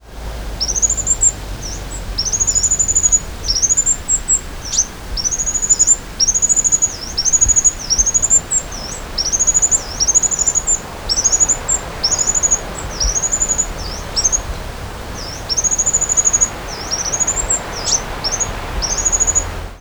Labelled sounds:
Black-throated Sunbird (Aethopyga saturata)
- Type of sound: song
- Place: Doi Ang Khang, Chiang Mai, Thailand
- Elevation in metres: 1600
- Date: 1991-03-27